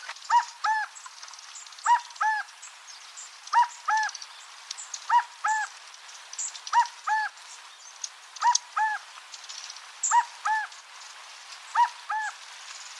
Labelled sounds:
Common Cuckoo (Cuculus canorus)
- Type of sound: song
- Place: Khar Turan National Park (near Biyārjomand), Shahrud, Semnan, Iran
- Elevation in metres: 1100
- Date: 2019-05-01 07:00